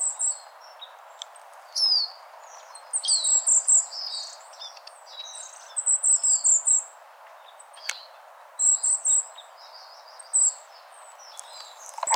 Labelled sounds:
Goldcrest (Regulus regulus)